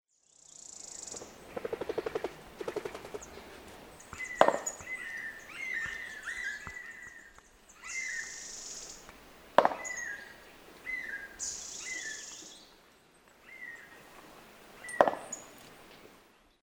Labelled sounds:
Powerful Woodpecker (Campephilus pollens)
- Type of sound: wing noise, drum, female?
- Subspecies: pollens
- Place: Napo: 'Cabañas San Isidro', 1-2 km SW Cosanga, Ecuador
- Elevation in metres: 2050